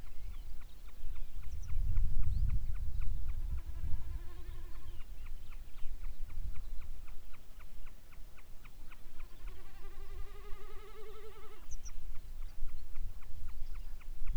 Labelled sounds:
Common Snipe (Gallinago gallinago)